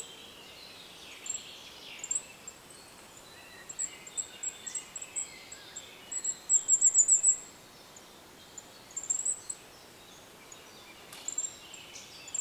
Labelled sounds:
Common Firecrest (Regulus ignicapilla)